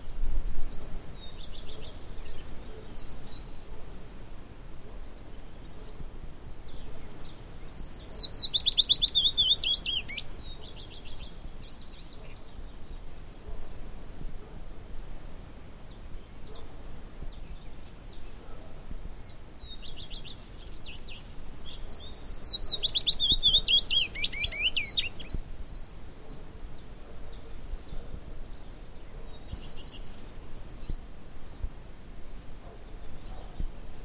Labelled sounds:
Willow Warbler (Phylloscopus trochilus)
- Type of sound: song